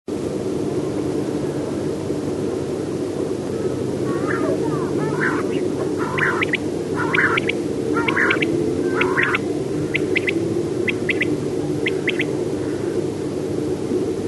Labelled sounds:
Common Quail (Coturnix coturnix)
- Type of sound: call, song
- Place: Søholm . stevns, Denmark
- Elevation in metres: 0
- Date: 2011-06-12